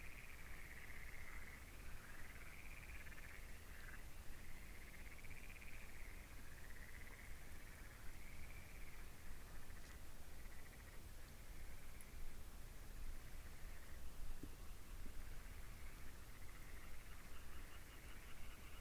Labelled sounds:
Baillon's Crake (Zapornia pusilla)
- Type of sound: call